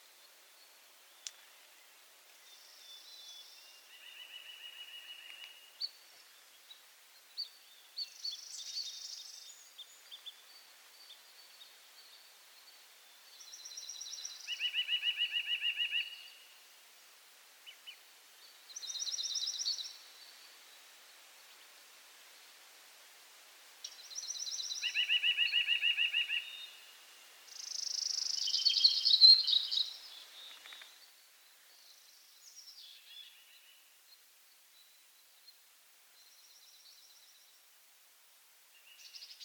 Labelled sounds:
Black-throated Grey Warbler (Setophaga nigrescens)
- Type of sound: song